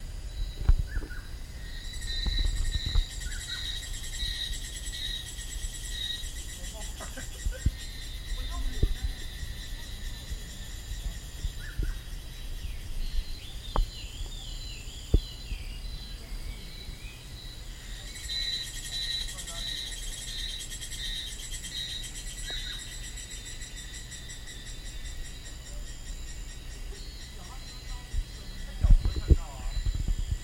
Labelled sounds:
Black-necklaced Scimitar Babbler (Erythrogenys erythrocnemis)
- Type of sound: song
- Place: 祥莉花園, Hsinchu County, Taiwan
- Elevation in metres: 1000
- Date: 2022-08-14 16:13